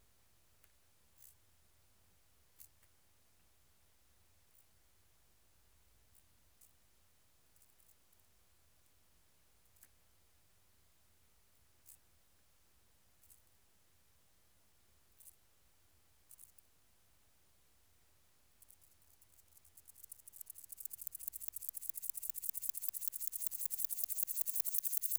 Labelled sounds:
Chorthippus apricarius
- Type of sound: courtship song